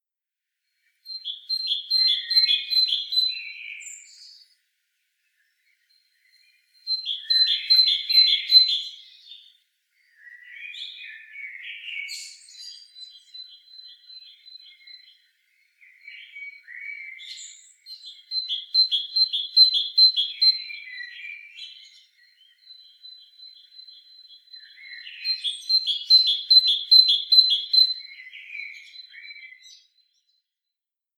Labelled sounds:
Great Tit (Parus major)
- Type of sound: song
- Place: Essen-Werden, Ruhrgebiet, Nordrhein-Westfalen, Germany
- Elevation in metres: 60
- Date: 2014-05-04 05:29